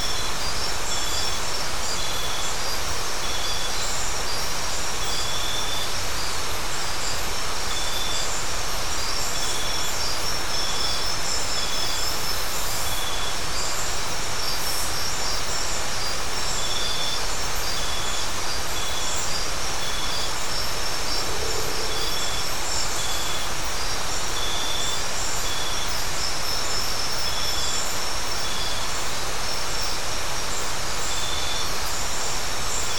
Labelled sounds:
Band-bellied Owl (Pulsatrix melanota)
- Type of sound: song